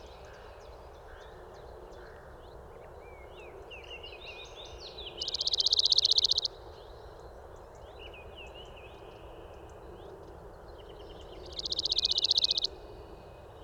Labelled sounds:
Cirl Bunting (Emberiza cirlus)